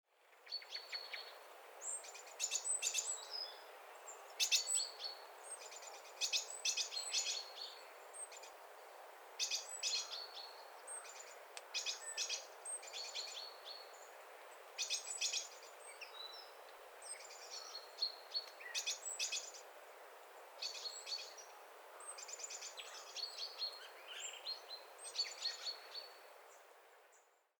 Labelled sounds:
Great Tit (Parus major)
- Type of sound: call
- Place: Gmina Wielbark (near Wyżegi), szczycieński, warmińsko-mazurskie, Poland
- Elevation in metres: 120
- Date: 2015-03-26 12:00